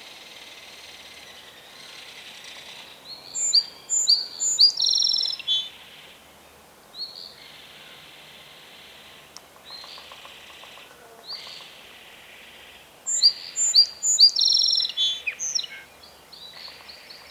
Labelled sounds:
Song Sparrow (Melospiza melodia)
- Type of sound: song